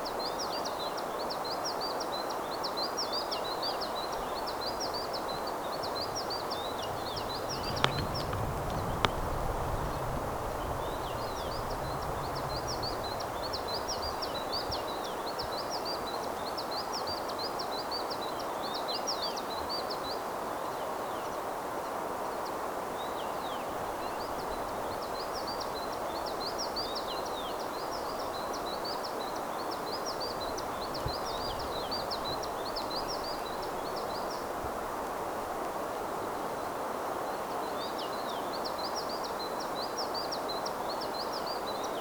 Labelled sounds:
Common Chiffchaff (Phylloscopus collybita)
- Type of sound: song